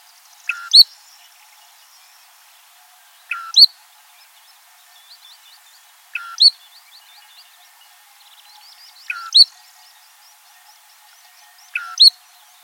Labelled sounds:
Iberian Grey Shrike (Lanius meridionalis)
- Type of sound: call